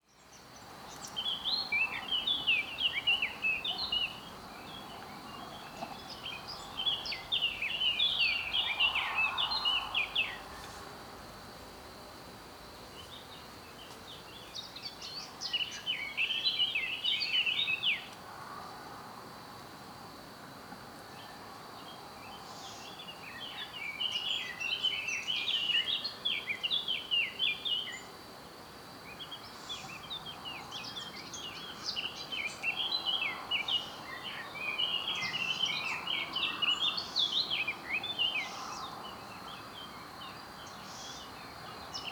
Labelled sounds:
Eurasian Blackcap (Sylvia atricapilla)
- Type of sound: song
- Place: Ribeira da Assêca - Ponte São Domingos, Tavira, Faro, Portugal
- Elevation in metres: 10
- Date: 2022-07-11 07:45